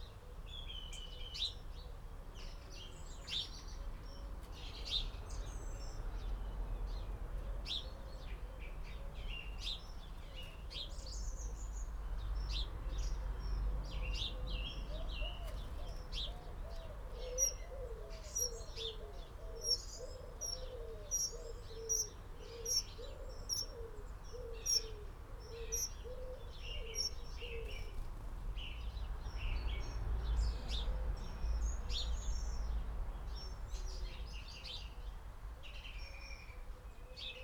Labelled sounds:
Dunnock (Prunella modularis)